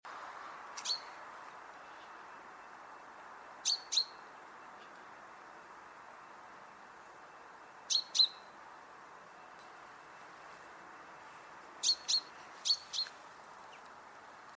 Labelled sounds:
Common Chaffinch (Fringilla coelebs)
- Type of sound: call
- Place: Heiligenberg (Heidelberg), Karlsruhe, Baden-Württemberg, Germany
- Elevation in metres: 440
- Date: 2018-12-27 09:33